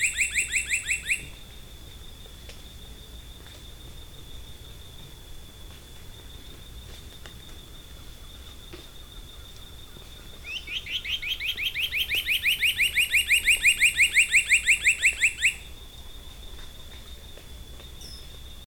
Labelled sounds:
Planalto Woodcreeper (Dendrocolaptes platyrostris)
- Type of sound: song